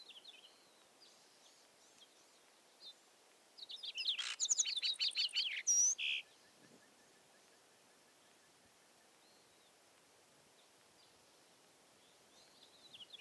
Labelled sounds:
Lark Sparrow (Chondestes grammacus)
- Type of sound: song